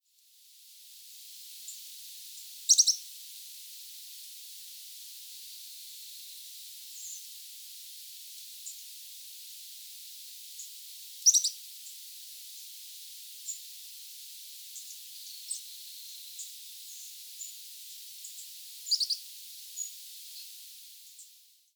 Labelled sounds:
Plain-mantled Tit-Spinetail (Leptasthenura aegithaloides)
- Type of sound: call
- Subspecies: aegithaloides
- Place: Corel, Talca, VII Región, Chile
- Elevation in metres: 550
- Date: 2017-07-22 13:30
- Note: The bird sang this call meanwhile is forraging the canopy of the trees